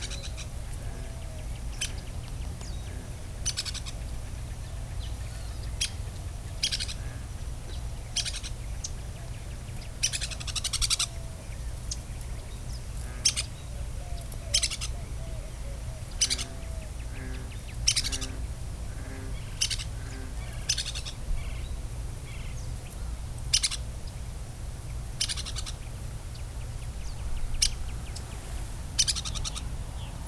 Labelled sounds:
Ladder-backed Woodpecker (Dryobates scalaris)